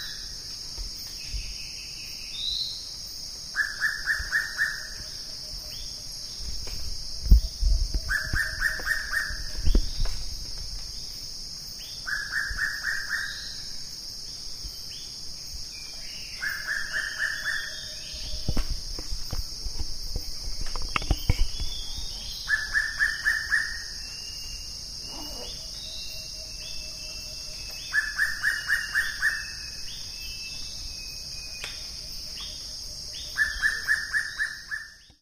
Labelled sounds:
Azure-breasted Pitta (Pitta steerii)
- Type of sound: call